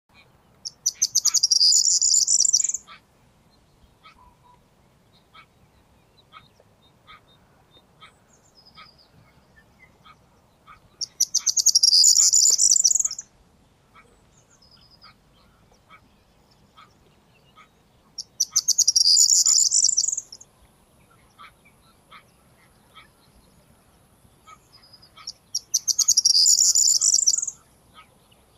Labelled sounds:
Corn Bunting (Emberiza calandra)
- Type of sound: song
- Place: Dahme-Spreewald (near Heidesee), Brandenburg, Germany
- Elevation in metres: 40
- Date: 2016-04-29 05:25